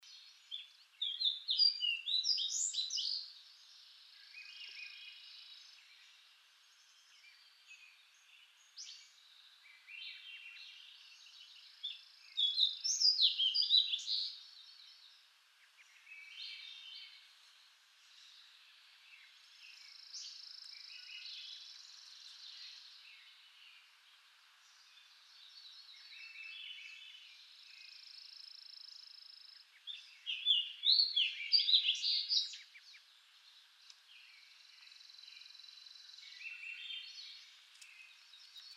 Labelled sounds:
Slate-colored Fox Sparrow (Passerella schistacea)
- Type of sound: song
- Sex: male
- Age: adult
- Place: Lower Penstemon CG, South Hills, Idaho, United States
- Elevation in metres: 2000
- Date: 2018-06-13 05:47
- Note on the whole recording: in the area of the bird I called No 3 last night; subspecies ?, near localities for schistacea and swarthi (lumped by some, e.g., Unitt 2004)